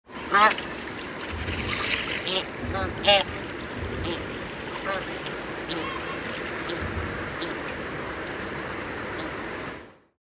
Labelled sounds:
Bar-headed Goose (Anser indicus)
- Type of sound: call
- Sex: female, male
- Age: adult
- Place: Most Gdański 03 (near Warszawa), Warszawa, Mazowieckie, Poland
- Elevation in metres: 80
- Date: 2021-01-31 11:00